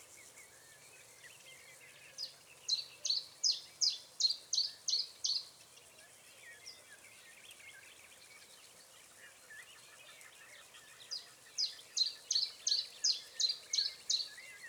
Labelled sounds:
Common Chiffchaff (Phylloscopus collybita)
- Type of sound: song